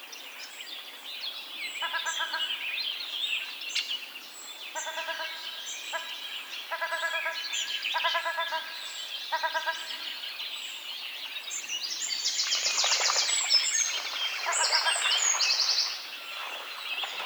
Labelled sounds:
Ruddy Shelduck (Tadorna ferruginea)
- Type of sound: call